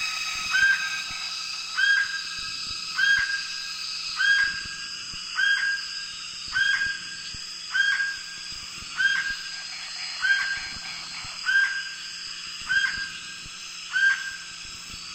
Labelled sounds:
Shovel-billed Kookaburra (Clytoceyx rex)
- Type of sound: song